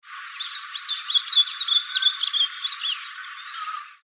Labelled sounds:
Masked Yellowthroat (Geothlypis aequinoctialis)
- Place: Samaipata, Bolivia
- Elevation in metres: 1700
- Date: 2020-02-10 07:30